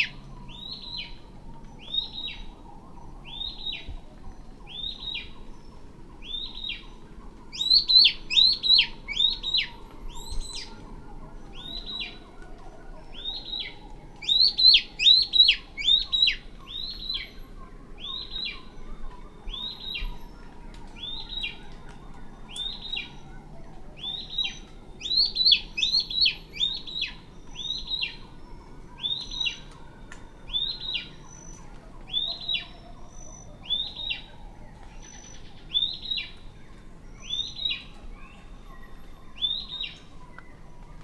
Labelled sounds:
Dot-backed Antbird (Hylophylax punctulatus)